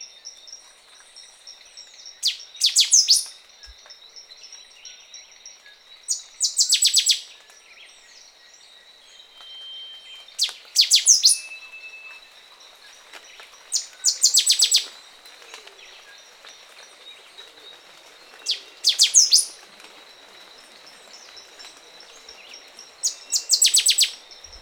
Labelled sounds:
Eastern Chat-Tanager (Calyptophilus frugivorus)
- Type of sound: song